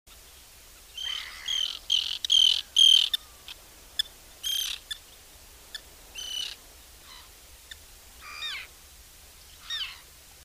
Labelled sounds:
Common Tern (Sterna hirundo)
- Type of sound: call
- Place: salinas de bonanza, sanlúcar de barrameda, cádiz, andalucía, Spain
- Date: 2016-08-07
- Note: Grabación obtenida por audiotrampeo en un cristalizador de salinas